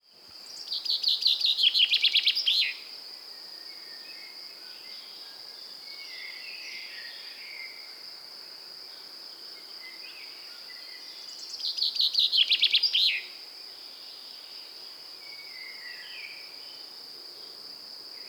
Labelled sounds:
Common Chaffinch (Fringilla coelebs)
- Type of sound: song
- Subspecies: coelebs
- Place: La Fage-Montivernoux, Lozère, Languedoc-Roussillon Midi-Pyrénées, France
- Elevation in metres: 1200
- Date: 2016-06-05 14:45